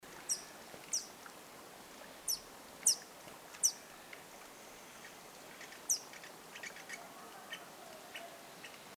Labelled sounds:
Yellow-rumped Honeyguide (Indicator xanthonotus)
- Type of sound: call
- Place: Mandal, Chamoli, Uttarakhand, India
- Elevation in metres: 1600
- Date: 2015-03-10 10:00